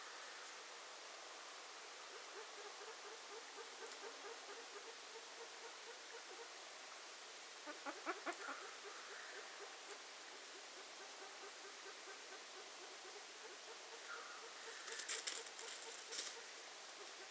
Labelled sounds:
Black Grouse (Lyrurus tetrix)
- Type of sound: call, song
- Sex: female, male
- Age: adult
- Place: Lauksletta, Mjelde, Tromsø, Troms, Norway
- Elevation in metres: 25
- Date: 2023-05-03 22:00
- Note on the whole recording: Droprig left overnight in the midst of the lek. After 30 minutes birds were chased away by grazing sheep or reindeer